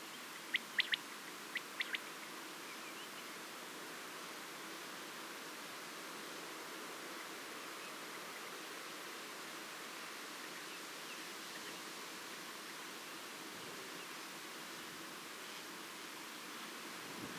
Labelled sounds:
Common Quail (Coturnix coturnix)
- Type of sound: song